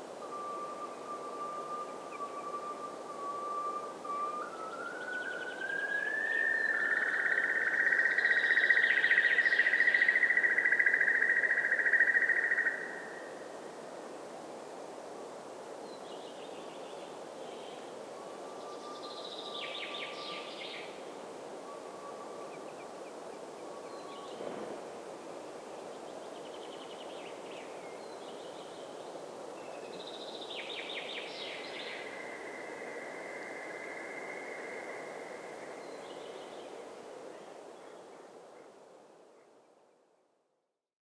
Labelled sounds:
Eurasian Whimbrel (Numenius phaeopus)
- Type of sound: song